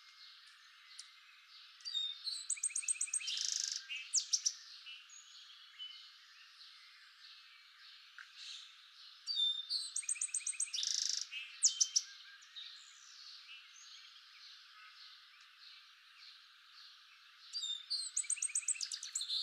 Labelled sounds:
Song Sparrow (Melospiza melodia)
- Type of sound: song